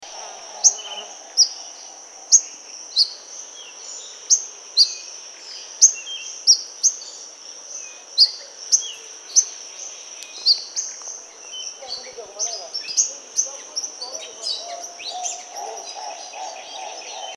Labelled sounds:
White-tailed Crested Flycatcher (Elminia albonotata)
- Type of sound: call
- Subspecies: subcaerulea
- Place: Zomba Plateau, Southern Region, Malawi
- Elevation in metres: 1500
- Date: 2015-12-07 17:47
- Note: Same bird as XC366147